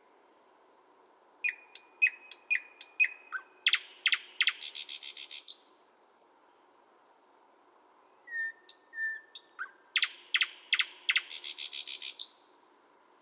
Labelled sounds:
Common Nightingale (Luscinia megarhynchos)
- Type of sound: song